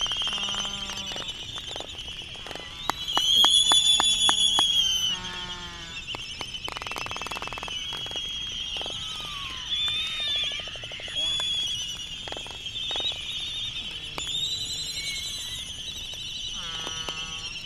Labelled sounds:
Laysan Albatross (Phoebastria immutabilis)